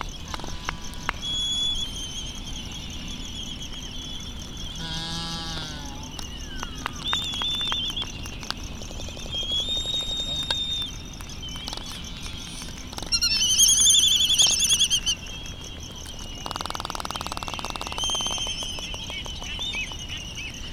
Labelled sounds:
Laysan Albatross (Phoebastria immutabilis)